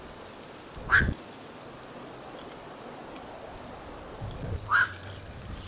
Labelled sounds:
Black-crowned Night Heron (Nycticorax nycticorax)
- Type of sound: flight call, nocturnal flight call
- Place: Coudray, Mayenne, Pays de la Loire, France
- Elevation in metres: 70
- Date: 2021-08-24 05:00